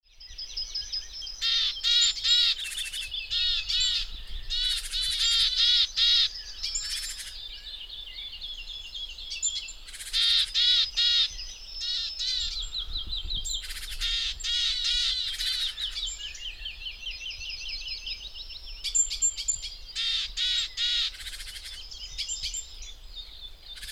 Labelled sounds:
Willow Tit (Poecile montanus)
- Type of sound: call
- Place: Gmina Janowo, nidzicki, warmińsko-mazurskie, Poland
- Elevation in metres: 140
- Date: 2019-05-31 07:30